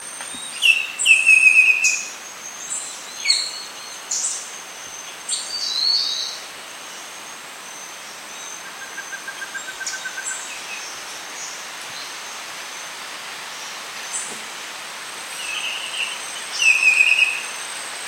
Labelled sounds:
Black-capped Becard (Pachyramphus marginatus)
- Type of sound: call
- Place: Montsinéry-Tonnegrande, Rivière des Cascades, French Guiana
- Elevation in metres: 10
- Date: 2018-12-16 10:30